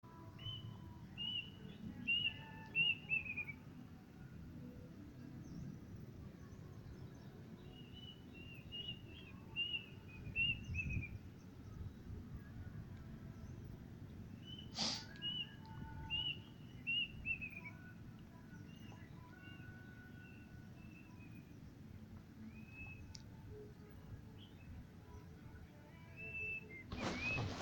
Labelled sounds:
Plaintive Cuckoo (Cacomantis merulinus)
- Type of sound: song
- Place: Khuêõ Trung (near Da Nang), Cẩm Lệ, Đà Nẵng, Vietnam
- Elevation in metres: 0
- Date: 2019-02-05 09:00